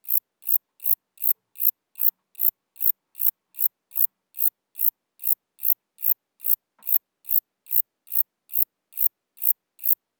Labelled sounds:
Basque Bush-cricket (Zeuneriana abbreviata)
- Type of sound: calling song
- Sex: male
- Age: adult
- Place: (Pyrénées Atlantiques) Buzy, Tourbiere d’ Ourte et Serruse, 24VII2021 loc 1, France
- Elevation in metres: 368
- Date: 2021-07-26
- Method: studio recording